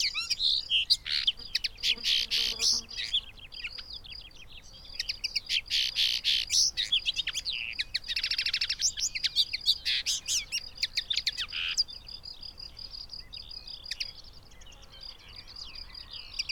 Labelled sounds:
Common Linnet (Linaria cannabina)
- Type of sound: song